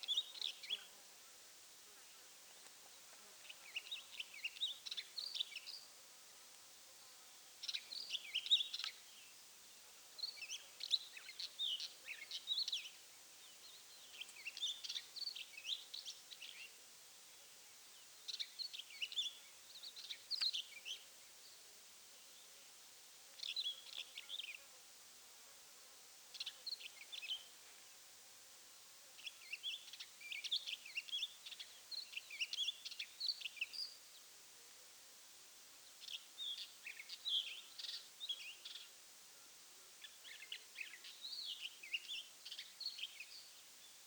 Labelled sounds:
Black Wheatear (Oenanthe leucura)
- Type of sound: song